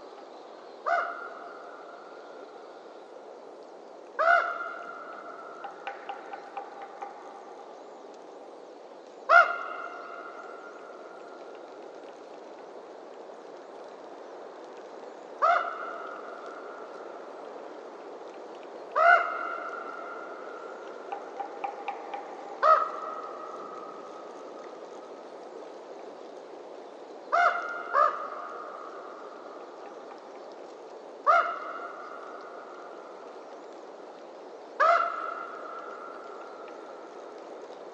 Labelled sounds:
Northern Raven (Corvus corax)